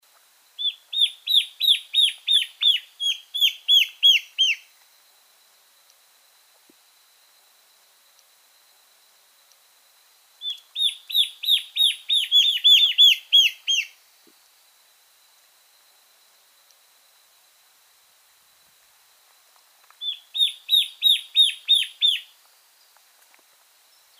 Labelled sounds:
Slender Antbird (Rhopornis ardesiacus)
- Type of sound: song
- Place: Boa Nova dry forest, Bahia, Brazil
- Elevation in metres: 950
- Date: 2011-08-04